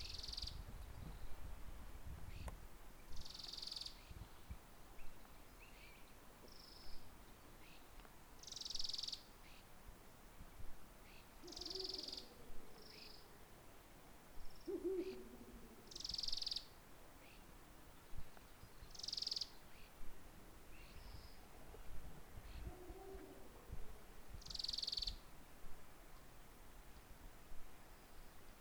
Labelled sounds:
Lesser Horned Owl (Bubo magellanicus)
- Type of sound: song